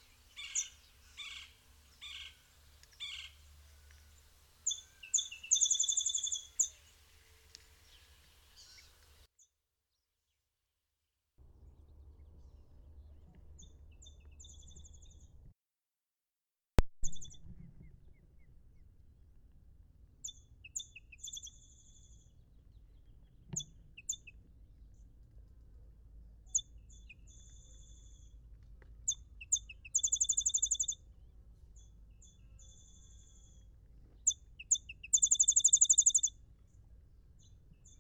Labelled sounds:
Rufous-winged Sparrow (Peucaea carpalis)
- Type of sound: song